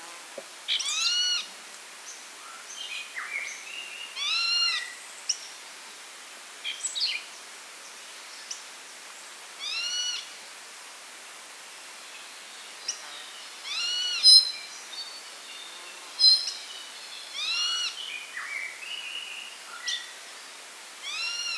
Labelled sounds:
Orange-billed Nightingale-Thrush (Catharus aurantiirostris)
- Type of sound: call
- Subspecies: clarus
- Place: Km 260 on Hwy 16 to Yecora, Sonora, Mexico
- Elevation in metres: 1700
- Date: 2015-08-15 07:50
- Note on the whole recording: I have in my notes possible alarm call. High pass filter ran and amplified. XC289192 of a Brown-backed Solitaire was clipped from the middle of this recording